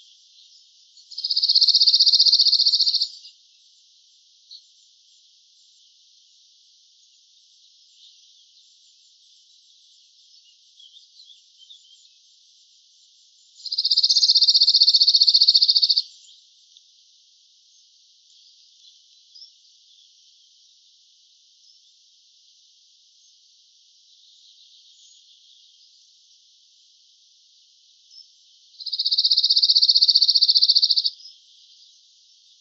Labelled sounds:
Cirl Bunting (Emberiza cirlus)
- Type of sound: song